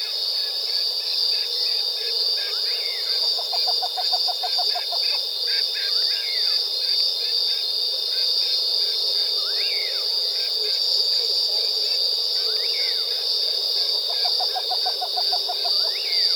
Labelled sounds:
Pacific Screech Owl (Megascops cooperi)
- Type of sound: song